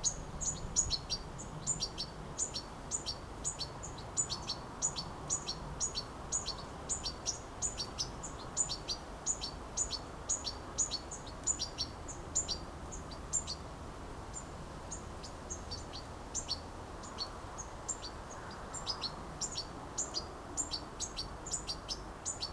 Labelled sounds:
European Goldfinch (Carduelis carduelis)